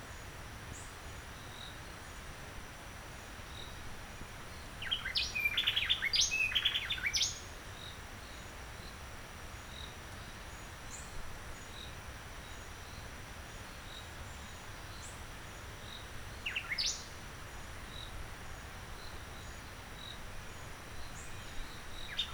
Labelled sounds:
Bay Wren (Cantorchilus nigricapillus)